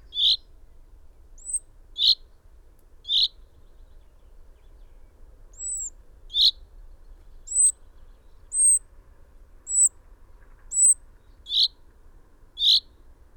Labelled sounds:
Common Chaffinch (Fringilla coelebs)
- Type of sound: call